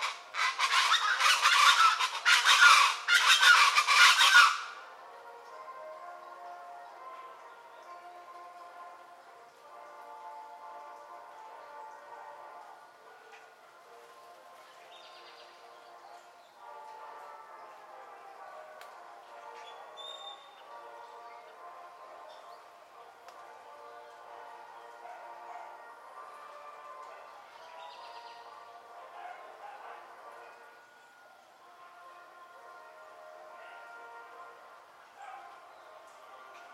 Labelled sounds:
Plain Chachalaca (Ortalis vetula)
- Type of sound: song